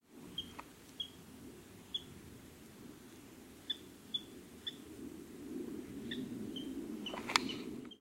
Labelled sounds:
Water Rail (Rallus aquaticus)
- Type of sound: call
- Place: Hagaste, Hiiu maakond, Estonia
- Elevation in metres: 0
- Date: 2017-09-20 15:00